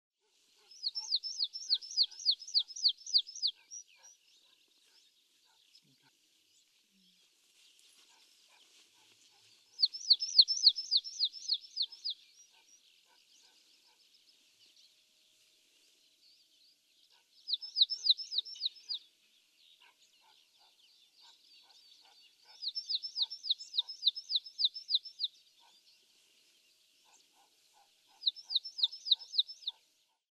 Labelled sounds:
Rosy Pipit (Anthus roseatus)
- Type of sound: song
- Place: Mountains SW of Koko Nor, Qinghai, China
- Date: 2019-07-10 06:30